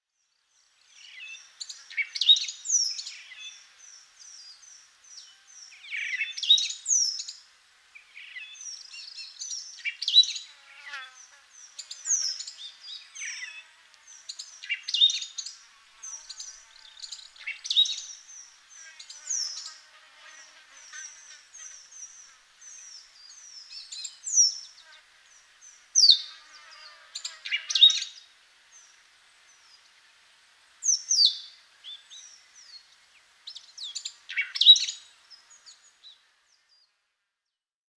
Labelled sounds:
Chestnut-rumped Thornbill (Acanthiza uropygialis)
- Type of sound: song
- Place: Bowra Station, near Cunnamulla, Queensland, Australia
- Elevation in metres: 200
- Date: 2015-10-14 10:00